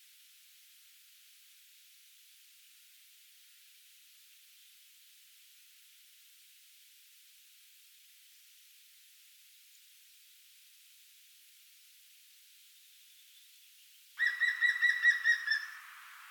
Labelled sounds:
European Green Woodpecker (Picus viridis)
- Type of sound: call